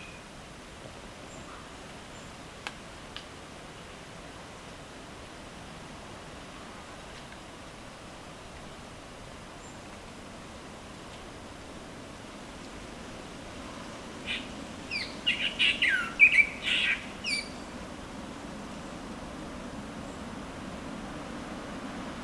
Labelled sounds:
Southern Marquesan Reed Warbler (Acrocephalus mendanae)
- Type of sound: song